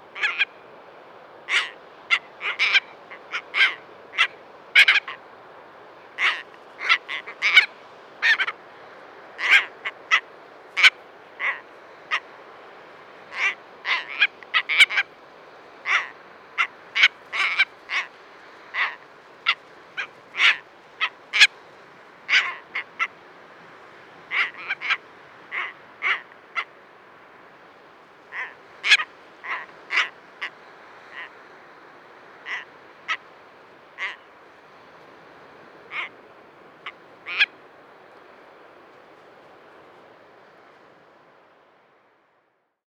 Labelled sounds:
Red-tailed Tropicbird (Phaethon rubricauda)
- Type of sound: call